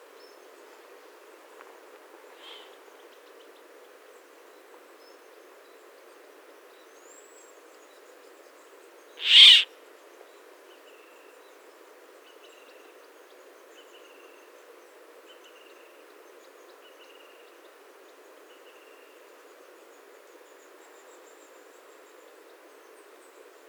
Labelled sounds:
Bay-vented Cotinga (Doliornis sclateri)
- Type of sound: song